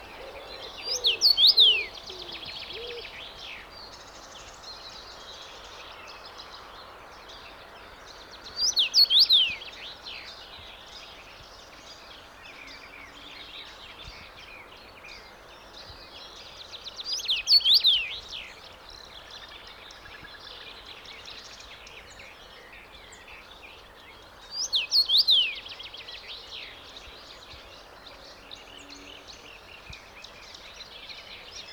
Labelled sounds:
Common Rosefinch (Carpodacus erythrinus)
- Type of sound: song
- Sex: male
- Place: Gedser, Kroghage, Denmark
- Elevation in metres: 2
- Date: 2010-06-06 05:44